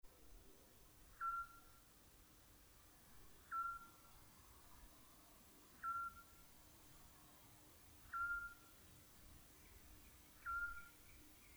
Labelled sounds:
Eurasian Scops Owl (Otus scops)
- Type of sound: song
- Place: Katwijk, Zuid-Holland, Netherlands
- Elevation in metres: 0
- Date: 2008-05-28 23:40
- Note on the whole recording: Note the changing of notes in the beginning and, particularly, the end